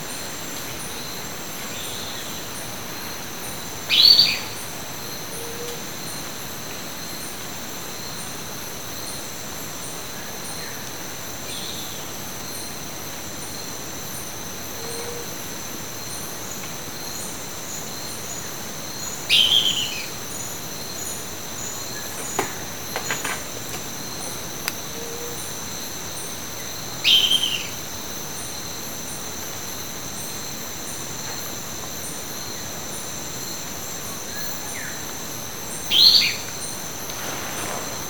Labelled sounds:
Black-billed Flycatcher (Aphanotriccus audax)
- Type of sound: song